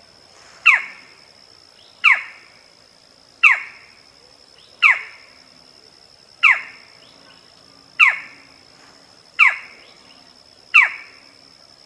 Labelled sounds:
Barred Forest Falcon (Micrastur ruficollis)